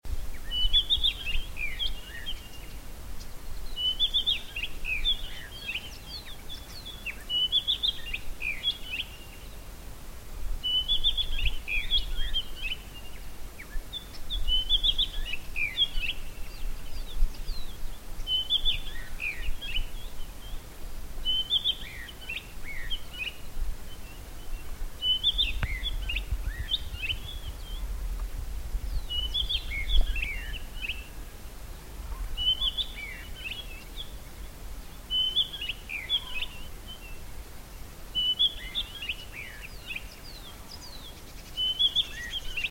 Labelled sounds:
White-browed Scrub Robin (Cercotrichas leucophrys)
- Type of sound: song
- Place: Graaff-Reinet, Western District, Eastern Cape, South Africa
- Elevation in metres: 900
- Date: 2015-12-30 07:30